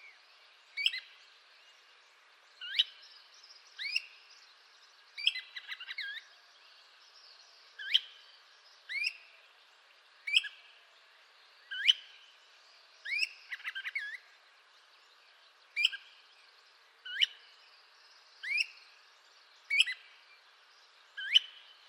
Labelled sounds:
Nutting's Flycatcher (Myiarchus nuttingi)
- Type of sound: dawn song